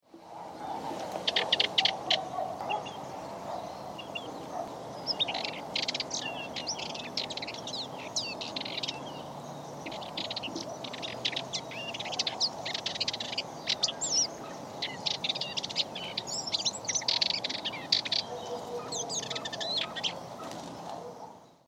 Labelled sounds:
Sardinian Warbler (Curruca melanocephala)
- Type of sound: call, song
- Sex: male
- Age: adult
- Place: As Pozas, O Freixo, Sanxenxo, Galicia, Spain
- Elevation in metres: 0
- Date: 2022-02-12 14:30